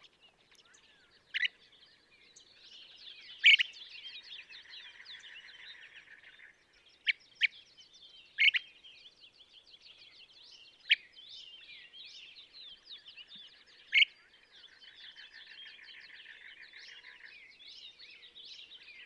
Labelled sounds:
Brown-crested Flycatcher (Myiarchus tyrannulus)
- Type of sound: call